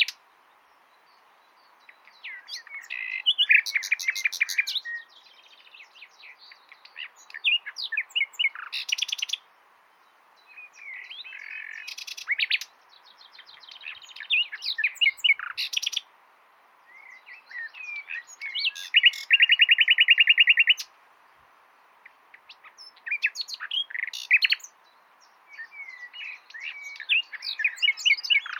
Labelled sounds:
Common Nightingale (Luscinia megarhynchos)
- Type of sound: song